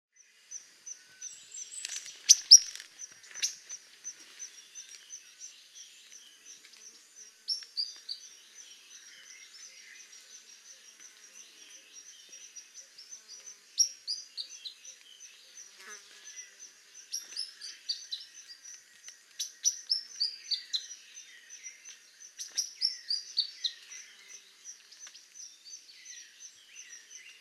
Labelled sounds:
Ashy Flycatcher (Muscicapa caerulescens)
- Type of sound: call, song
- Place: Mutulanganga area, Southern province, Zambia
- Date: 2017-12-06 10:00